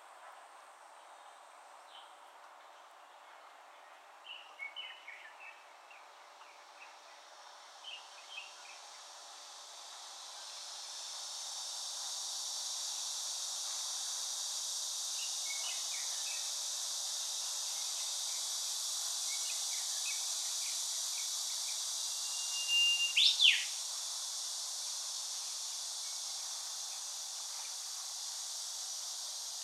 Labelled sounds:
Brown-flanked Bush Warbler (Horornis fortipes)
- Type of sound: song